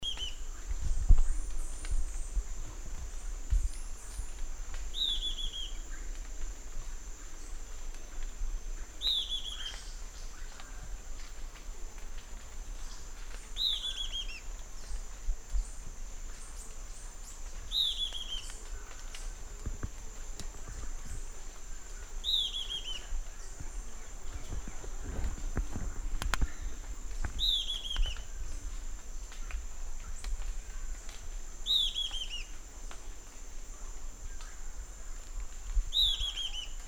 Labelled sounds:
Euler's Flycatcher (Lathrotriccus euleri)
- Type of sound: song
- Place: Reserva Playa Guio, San José de Guaviare, Departamento de Guaviare, Colombia
- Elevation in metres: 190
- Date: 2013-02-17 09:30